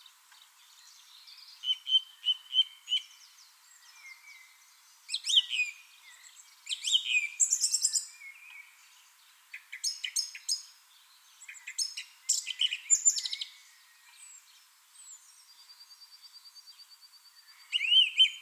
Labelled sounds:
Song Thrush (Turdus philomelos)
- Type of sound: song